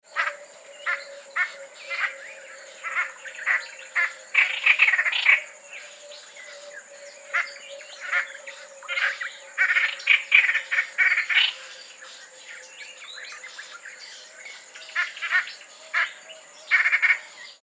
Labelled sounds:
Terrestrial Brownbul (Phyllastrephus terrestris)
- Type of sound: call
- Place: Gwabi River Lodge, Kafue River, Zambia
- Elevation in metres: 380
- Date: 2020-02-12